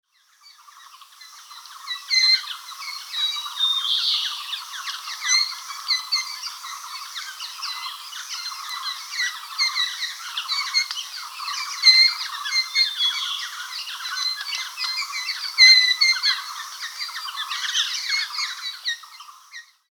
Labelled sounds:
White-cheeked Laughingthrush (Pterorhinus vassali)
- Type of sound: call
- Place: Ho Tuyen Lam, Da Lat, South Annam, Vietnam
- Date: 2003-02-25
- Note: flock calls